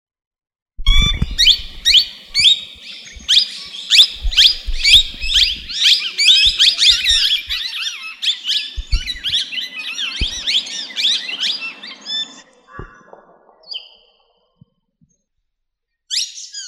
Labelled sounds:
Plum-headed Parakeet (Psittacula cyanocephala)
- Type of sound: call
- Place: Melghat Tiger Reserve, Maharashtra, India